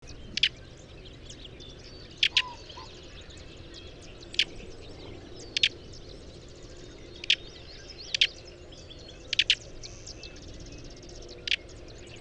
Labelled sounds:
Sedge Wren (Cistothorus stellaris)
- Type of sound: call
- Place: Horicon Marsh, Dodge Co, Wisconsin, United States
- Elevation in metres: 279
- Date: 2009-06-20 07:15